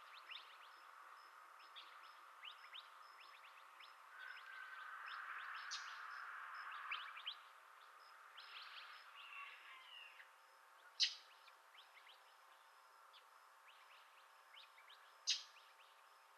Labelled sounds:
Curve-billed Thrasher (Toxostoma curvirostre)
- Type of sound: call